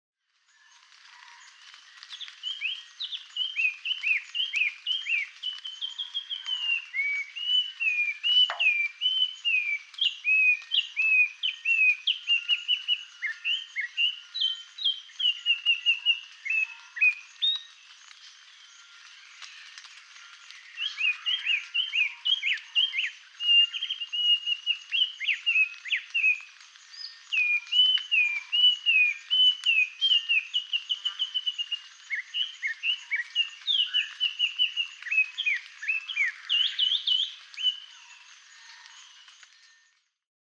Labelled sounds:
Bearded Scrub Robin (Cercotrichas quadrivirgata)
- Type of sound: song
- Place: Mutulanganga area, Southern province, Zambia
- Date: 2017-12-06 08:45